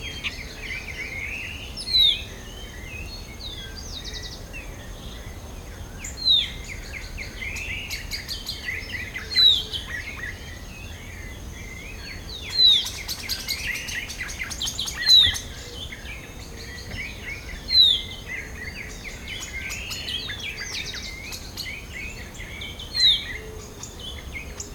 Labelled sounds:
Greyish Baywing (Agelaioides badius)
- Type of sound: song
- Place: Victoria, Entre Ríos, Argentina
- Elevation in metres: 10
- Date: 2020-11-25 15:00